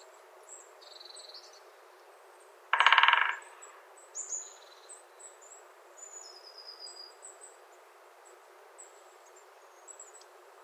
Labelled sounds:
Great Spotted Woodpecker (Dendrocopos major)
- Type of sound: drumming